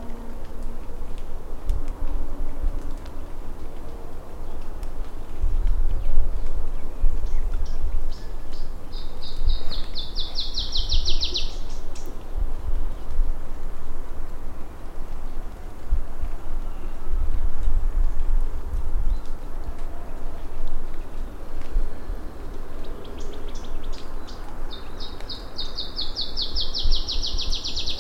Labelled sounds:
Black-crested Warbler (Myiothlypis nigrocristata)
- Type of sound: song